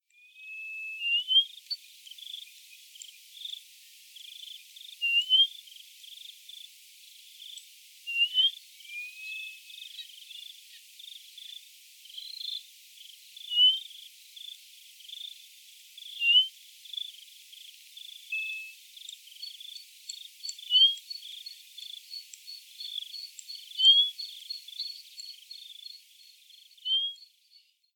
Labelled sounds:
Rufous-naped Lark (Mirafra africana)
- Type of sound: call
- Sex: male
- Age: adult
- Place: City of Matlosana, Southern DC, North West, South Africa
- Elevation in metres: 1400
- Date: 2020-01-11 06:30
- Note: Calling from fence in short grassland